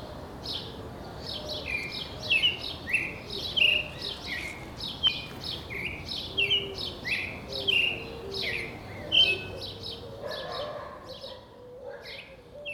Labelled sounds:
Creamy-bellied Thrush (Turdus amaurochalinus)
- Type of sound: song